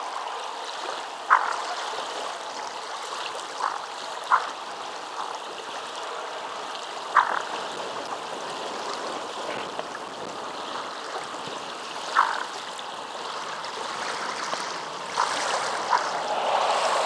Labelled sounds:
Greater Scaup (Aythya marila)
- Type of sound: alarm call, call
- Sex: female
- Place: Northeastern Region, Iceland
- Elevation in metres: 280
- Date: 2018-07-28 22:00